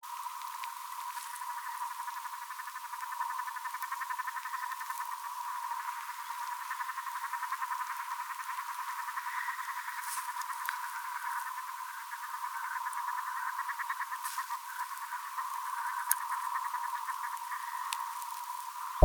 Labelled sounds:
Common Shelduck (Tadorna tadorna)
- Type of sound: call
- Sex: male
- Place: Khromtau District, Aktobe, Kazakhstan
- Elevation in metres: 260
- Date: 2014-04-28 08:30